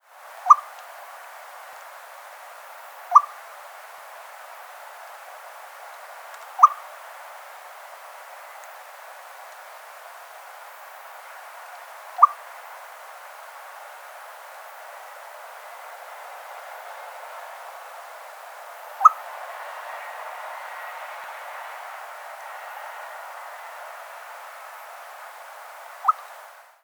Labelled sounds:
Moustached Turca (Pteroptochos megapodius)
- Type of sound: alarm call
- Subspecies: megapodius
- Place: Quebrada Perro Muerto, Santiago, Región Metropolitana, Chile
- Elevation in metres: 1700
- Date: 2017-07-30 11:00
- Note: The bird was perched over a stick, taking attention about my movements. I supposed that this an alarm call